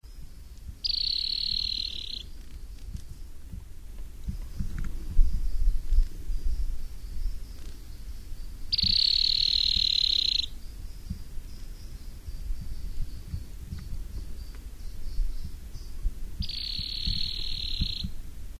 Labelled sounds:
Tufted Tit-Tyrant (Anairetes parulus)
- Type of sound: call
- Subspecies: parulus
- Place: PN La Campana, Chile
- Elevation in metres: 500
- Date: 2006-04-15